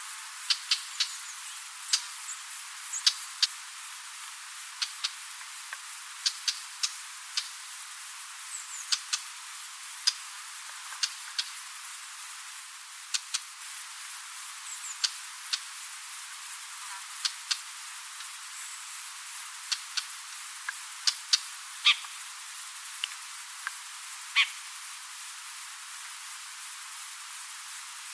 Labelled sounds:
Red-backed Shrike (Lanius collurio)
- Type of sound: alarm call